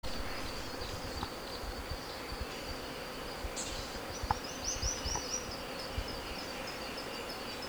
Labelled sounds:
Creamy-bellied Gnatcatcher (Polioptila lactea)
- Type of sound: call
- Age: adult
- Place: PN Iguacu, Parana state, Brazil
- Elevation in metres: 220
- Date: 2022-04-17 08:16